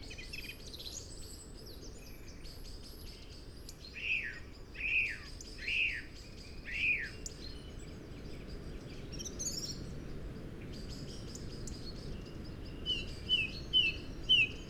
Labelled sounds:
Song Thrush (Turdus philomelos)
- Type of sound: song